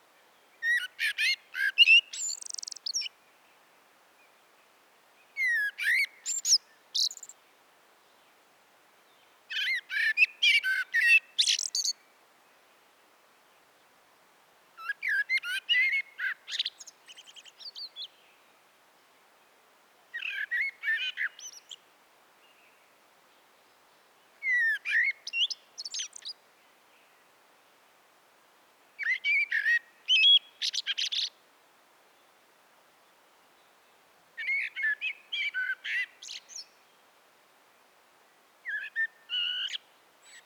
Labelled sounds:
Common Blackbird (Turdus merula)
- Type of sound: song